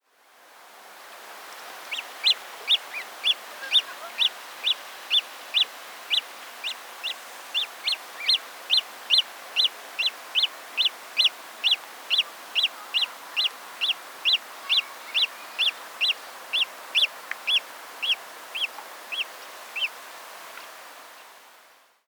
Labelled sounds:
Great Crested Grebe (Podiceps cristatus)
- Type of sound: begging call, call
- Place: Dąbrowa Górnicza, Dąbrowa Górnicza, śląskie, Poland
- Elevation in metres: 280
- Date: 2019-07-23 15:21